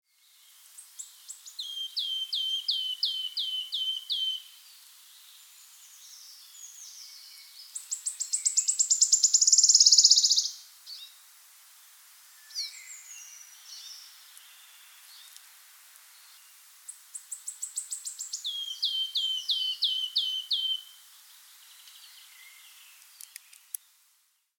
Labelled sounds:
Wood Warbler (Phylloscopus sibilatrix)
- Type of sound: call, song
- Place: Jerikonmäki, Kirkkonummi, Uusimaa, Finland
- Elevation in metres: 30
- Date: 2016-05-03 18:01